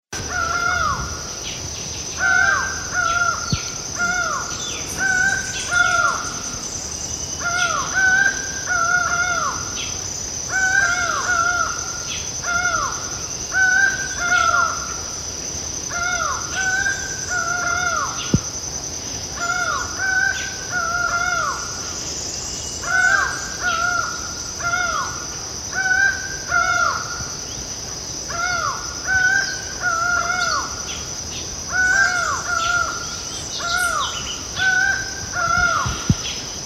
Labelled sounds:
Laughing Falcon (Herpetotheres cachinnans)
- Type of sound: duet
- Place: Pichincha: Reserva Natural Kapari, San Miguel de los Bancos, Ecuador
- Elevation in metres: 950
- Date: 2021-07-18 08:55